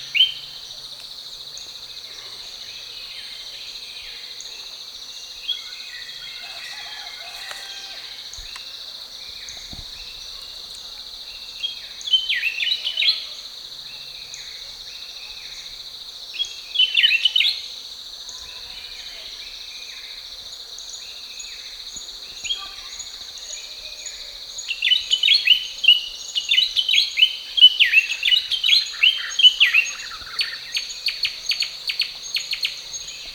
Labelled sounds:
Kretschmer's Longbill (Macrosphenus kretschmeri)
- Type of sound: song